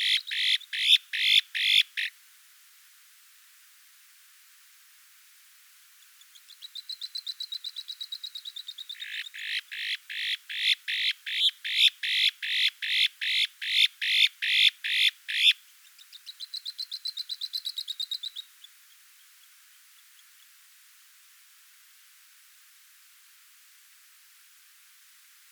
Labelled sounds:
Rufous-banded Miner (Geositta rufipennis)